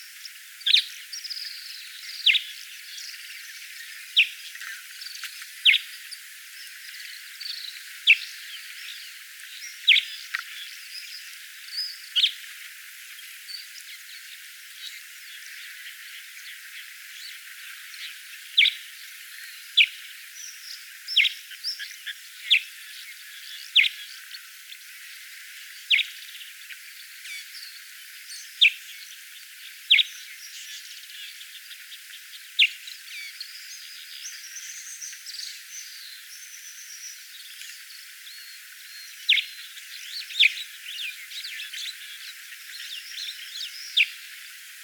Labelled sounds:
Swahili Sparrow (Passer suahelicus)
- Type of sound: call
- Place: Babati, Manyara Region, Tanzania
- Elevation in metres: 1100
- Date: 2018-06-14 10:30